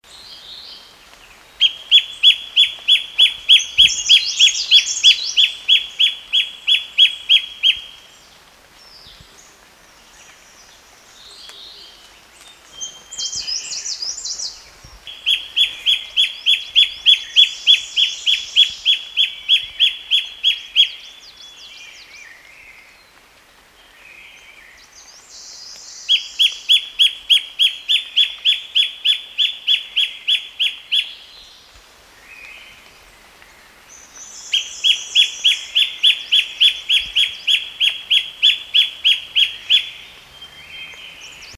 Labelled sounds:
Himalayan Cutia (Cutia nipalensis)
- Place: Lava, Darjeeling, West Bengal, India
- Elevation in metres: 2100
- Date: 2009-05-01